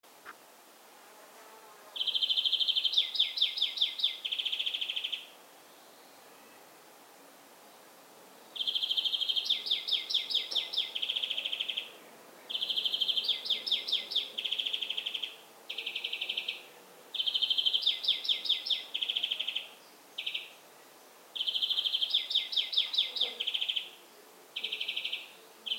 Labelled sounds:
European Greenfinch (Chloris chloris)
- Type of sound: song
- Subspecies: aurantiiventris
- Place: Córdoba, Córdoba, Andalucía, Spain
- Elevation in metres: 130
- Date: 2018-05-04